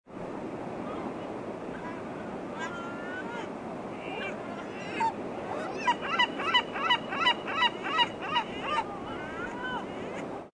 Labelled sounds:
Yellow-legged Gull (Larus michahellis)
- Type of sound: song
- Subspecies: atlantis
- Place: Montaña Clara, Lanzarote, Las Palmas, Canary Islands, Spain
- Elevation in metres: 200
- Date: 2019-12-25 04:00